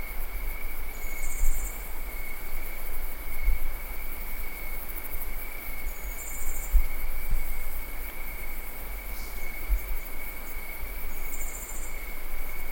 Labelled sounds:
African Wood Owl (Strix woodfordii)
- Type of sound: call